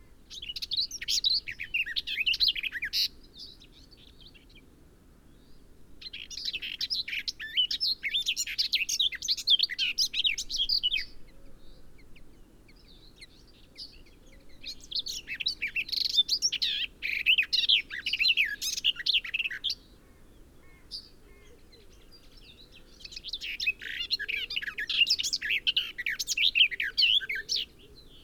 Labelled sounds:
Garden Warbler (Sylvia borin)
- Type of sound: call